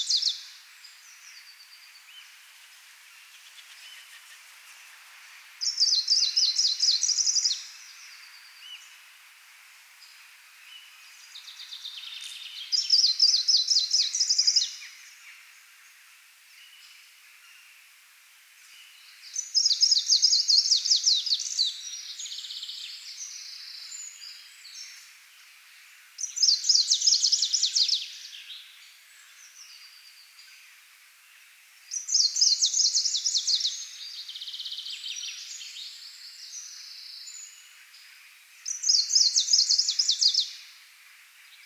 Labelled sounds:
Greenish Warbler (Phylloscopus trochiloides)
- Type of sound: song